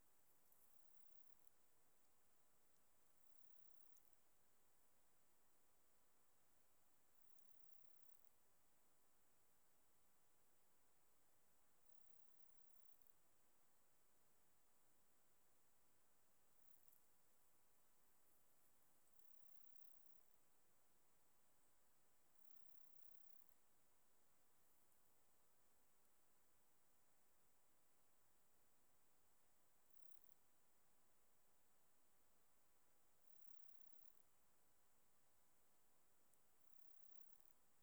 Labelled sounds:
Iberian Bush-cricket (Platycleis iberica)
- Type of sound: calling song
- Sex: male
- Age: adult
- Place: (Castilla y León: Avila) Pozos de Valde(h)ascas 16 july 2019 loc 2, Spain
- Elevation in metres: 1585
- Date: 2019-07-16 15:39